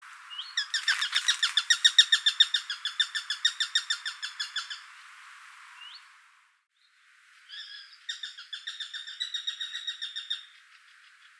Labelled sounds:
Eurasian Sparrowhawk (Accipiter nisus)
- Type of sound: alarm call
- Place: Mława (near Mlawa), Mława County, Masovian Voivodeship, Poland
- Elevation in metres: 140
- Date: 2013-07-25 09:30
- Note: Probably call juvenile. Habitat: farmland - 1 ha of a mixed forest